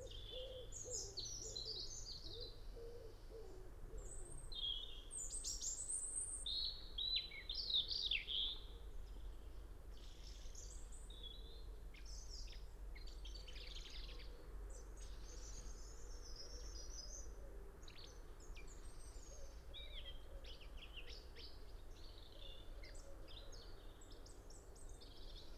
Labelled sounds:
European Robin (Erithacus rubecula)
- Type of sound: song